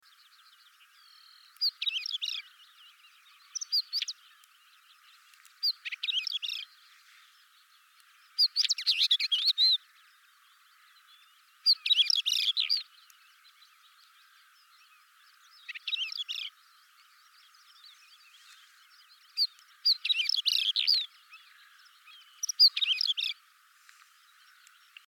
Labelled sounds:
Northern Wheatear (Oenanthe oenanthe)
- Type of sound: song
- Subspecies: oenanthe
- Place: Dune reserve near Castricum, Noord-Holland, Netherlands
- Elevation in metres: 25
- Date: 2008-04-17 06:40
- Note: Adult male, at least in his 3rd cy